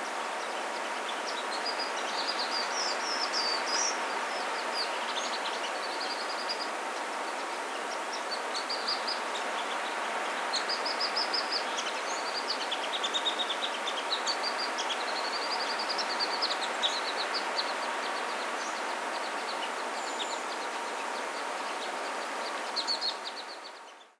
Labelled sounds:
Pygmy Nuthatch (Sitta pygmaea)